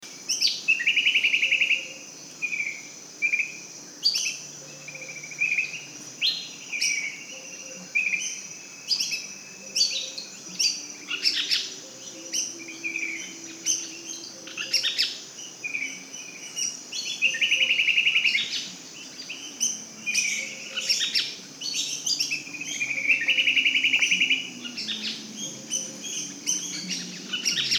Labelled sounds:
Scaly-breasted Honeyeater (Lichmera squamata)
- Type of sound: call, song
- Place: Tanimbar Islands: Site 1 Yamdena, Maluku, Indonesia
- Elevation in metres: 40
- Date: 2012-08-19 06:00
- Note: various calls including the trilled song (e.g. at 0.6s)